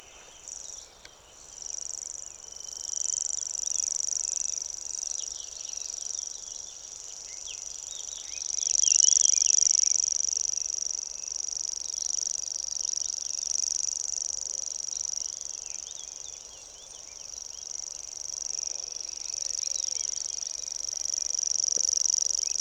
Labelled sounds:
Common Grasshopper Warbler (Locustella naevia)
- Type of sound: song
- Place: Mainz-Bingen (near Ingelheim am Rhein), Darmstadt, Rhineland-Palatinate, Germany
- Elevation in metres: 80
- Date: 2021-04-25 10:00